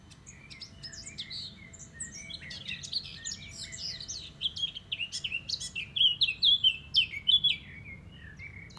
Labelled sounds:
Eurasian Blackcap (Sylvia atricapilla)
- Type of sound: song, local dialect
- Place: Herrenberg, near Stuttgart, Baden-Württemberg, Germany
- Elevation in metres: 480
- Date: 2023-04-05 10:08